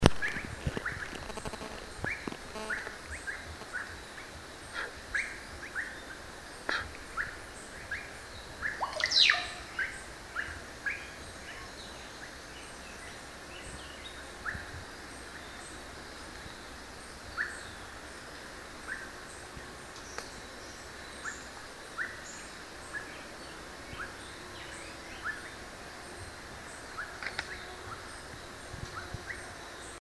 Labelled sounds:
Russet-backed Oropendola (Psarocolius angustifrons)
- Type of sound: call
- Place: Vereda Rusa, Miraflores, Boyacá, Colombia
- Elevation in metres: 1400
- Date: 2015-10-15 07:45